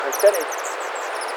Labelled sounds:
Scintillant Hummingbird (Selasphorus scintilla)
- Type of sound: call
- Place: Savegre Hotel, San Gerardo de Dota, Costa Rica
- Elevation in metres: 2000
- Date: 2009-10-12